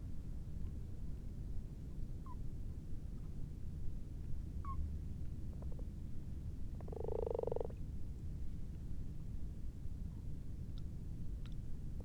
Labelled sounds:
Common Frog (Rana temporaria)
- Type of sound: advertisement call